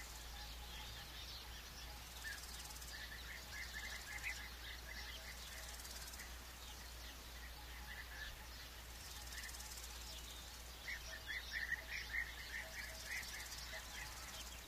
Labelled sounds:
European Bee-eater (Merops apiaster)